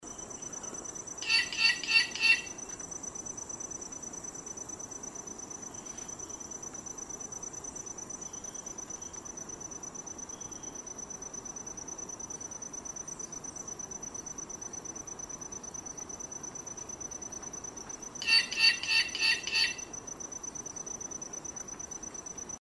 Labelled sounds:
Inca Jay (Cyanocorax yncas)
- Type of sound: call, song
- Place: Pava Negra Nature Reserve - Florencia, Caquetá., Colombia
- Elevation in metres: 1400
- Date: 2020-10-10 16:30